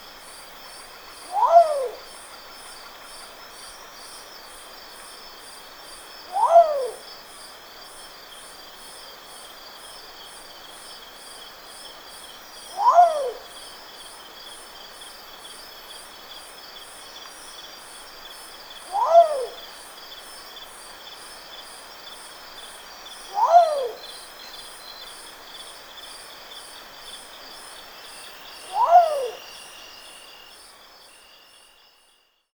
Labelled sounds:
Long-tailed Potoo (Nyctibius aethereus)
- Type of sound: canto